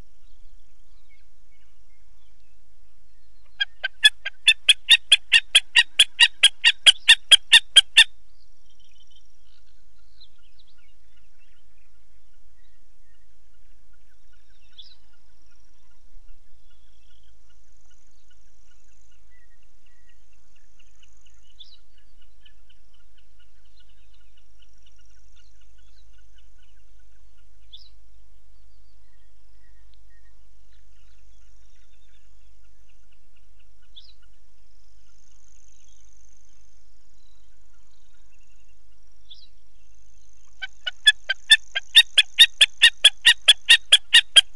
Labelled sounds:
Common Snipe (Gallinago gallinago)
- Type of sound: call